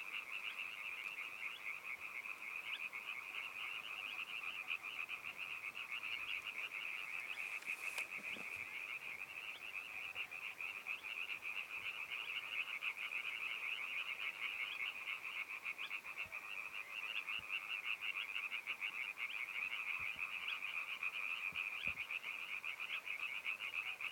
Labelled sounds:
Spotted Crake (Porzana porzana)
- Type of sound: song